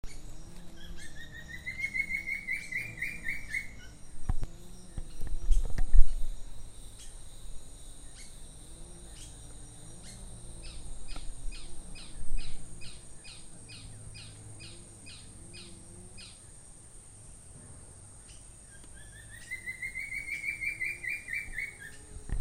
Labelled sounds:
Cocoa Woodcreeper (Xiphorhynchus susurrans)
- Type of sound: song
- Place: San Francisco, Antioquia (Reserva Río Claro), Colombia
- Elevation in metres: 320
- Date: 2019-01-29 14:30